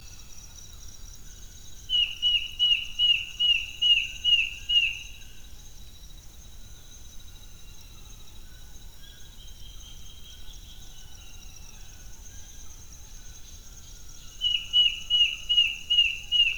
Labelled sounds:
Black-headed Antbird (Percnostola rufifrons)
- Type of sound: song
- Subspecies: rufifrons
- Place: Iracema falls, Presidente Figueiredo, Amazonas, Brazil
- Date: 2006-07-17 06:45
- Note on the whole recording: ID certainty 100%. (Archiv. tape 391 side A track 14 seq. B)